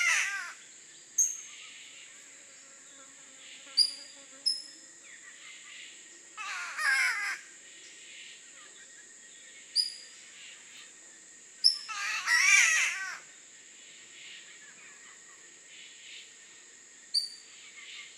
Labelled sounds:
Spotted Catbird (Ailuroedus maculosus)